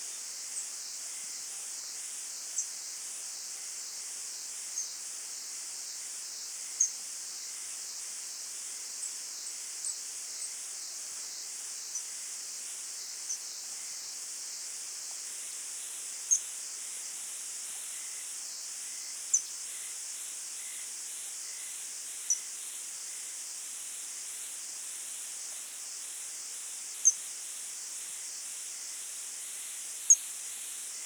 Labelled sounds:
Striolated Tit-Spinetail (Leptasthenura striolata)
- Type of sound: call, flight call
- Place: Canyon Fortaleza, Cambará do Sul, Rio Grande do Sul, Brazil
- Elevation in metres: 1050
- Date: 1997-05-02 15:30
- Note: DCB 164-5